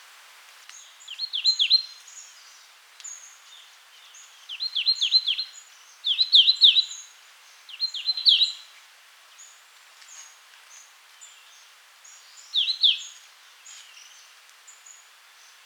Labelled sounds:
Green Shrike-babbler (Pteruthius xanthochlorus)
- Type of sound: song